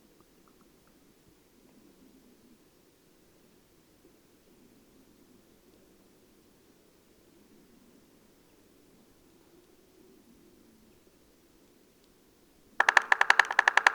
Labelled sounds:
Eurasian Three-toed Woodpecker (Picoides tridactylus)
- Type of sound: drumming